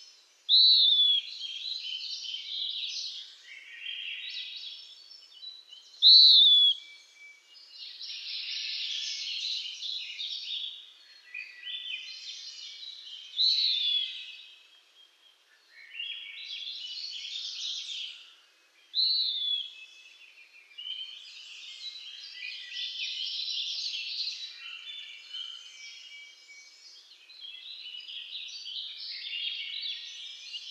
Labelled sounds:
Western Wood Pewee (Contopus sordidulus)
- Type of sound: call